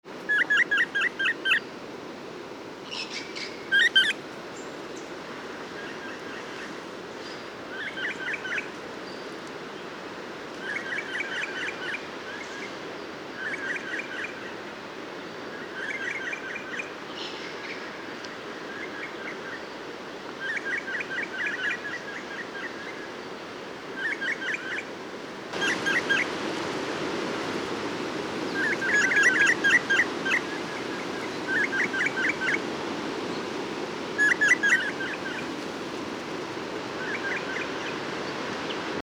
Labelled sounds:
Green Rosella (Platycercus caledonicus)
- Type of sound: call
- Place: North Bruny Island, Tas, Australia
- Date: 2012-01-04 14:21